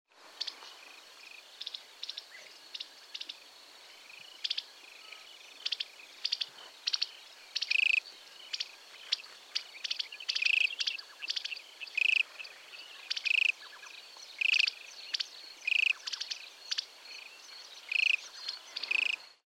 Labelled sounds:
African Firefinch (Lagonosticta rubricata)
- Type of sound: call
- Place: Entrance road Nyika NP, Malawi
- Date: 2017-12-12 05:45